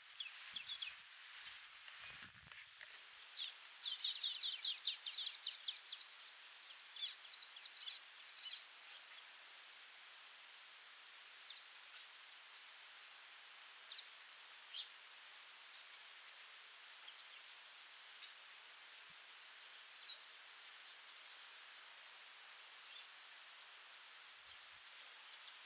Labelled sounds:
Common Waxbill (Estrilda astrild)
- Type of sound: call